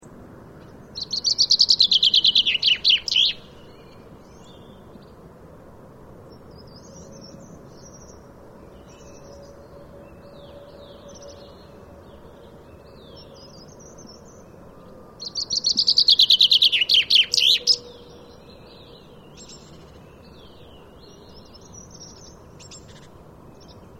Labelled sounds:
Common Chaffinch (Fringilla coelebs)
- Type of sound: song
- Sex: male
- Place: Port del Bruc, Anoia, Catalonia, Spain
- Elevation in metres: 650
- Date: 2016-03-18 10:38